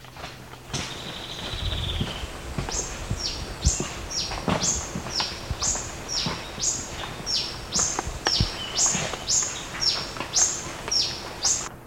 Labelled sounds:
Yellow-throated Bush Tanager (Chlorospingus flavigularis)
- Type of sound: song
- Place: Camp 1 Mirador, Volcan Sumaco, Provincia de Napo, Ecuador
- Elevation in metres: 1600
- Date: 2003-11-06 16:00